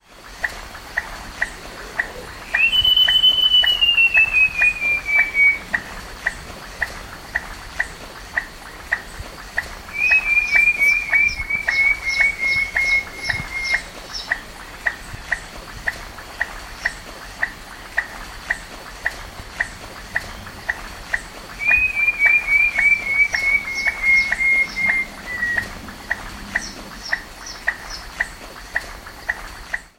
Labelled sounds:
Flutist Wren (Microcerculus ustulatus)
- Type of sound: song
- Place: La Escalera, Bolívar, Venezuela
- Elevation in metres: 1400
- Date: 2015-02-12 09:00